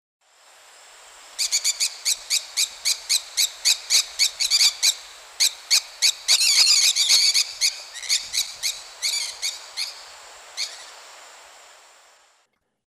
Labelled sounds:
Maroon-tailed Parakeet (Pyrrhura melanura)
- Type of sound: alarm call
- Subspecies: pacifica
- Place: Esmeraldas: Cooperativa Nueva Aurora, Río Guadero, Ecuador
- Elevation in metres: 235
- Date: 2001-04-21
- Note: Moore et al. 2013: Bird Sounds of Ecuador DVD Medium-sized flock in flight